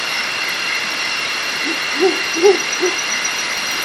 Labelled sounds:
Mottled Owl (Strix virgata)
- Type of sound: alarm call
- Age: adult
- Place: Brasília, Distrito Federal, Brazil
- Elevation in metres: 1000
- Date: 2020-12-16 23:47